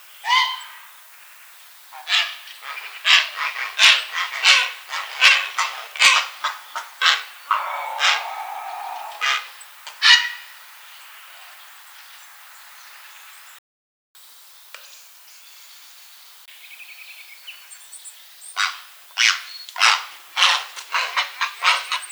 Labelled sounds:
Grey Heron (Ardea cinerea)
- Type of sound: call